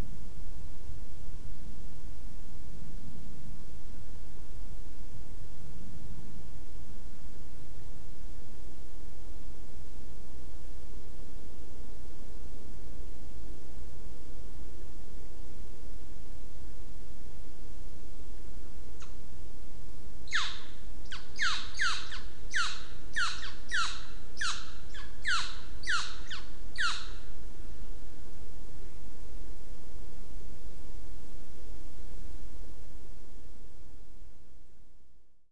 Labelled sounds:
Boreal Owl (Aegolius funereus)
- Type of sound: nocturnal flight call